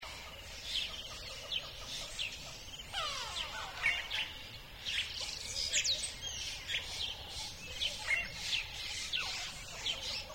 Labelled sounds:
Grey Go-away-bird (Crinifer concolor)
- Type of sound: call
- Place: Mashatu Game Reserve, Botswana
- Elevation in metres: 520
- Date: 2009-02-21 05:45
- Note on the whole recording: Go-away bird growls and calls